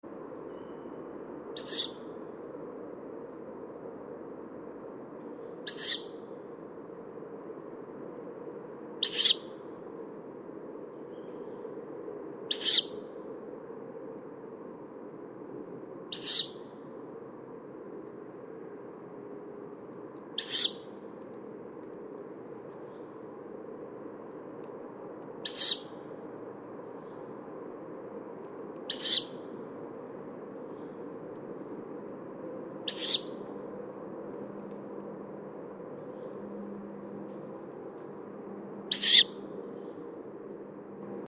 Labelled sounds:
Tawny Owl (Strix aluco)
- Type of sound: begging call, call, calls
- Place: Viernheimer Heide, Lampertheim, Hessen, Germany
- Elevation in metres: 100
- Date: 2009-06-25 23:00